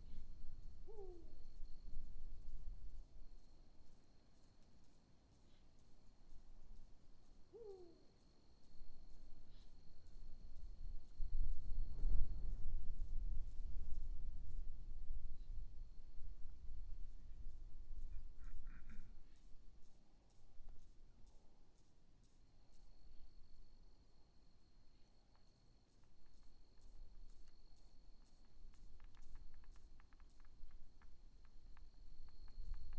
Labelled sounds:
Pharaoh Eagle-Owl (Bubo ascalaphus)